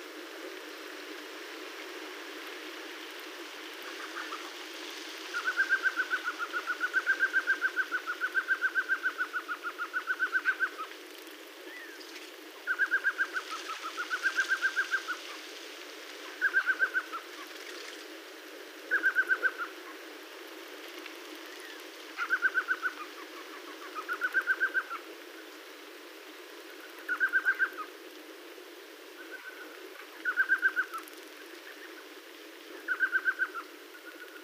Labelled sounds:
Elf Owl (Micrathene whitneyi)
- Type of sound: call